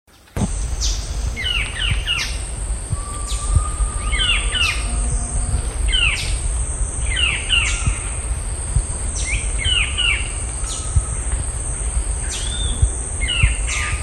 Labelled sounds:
Grey Antbird (Cercomacra cinerascens)
- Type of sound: call, song
- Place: Manu Wildlife Centre, Madre de Dios, Peru
- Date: 2000-07-03 12:51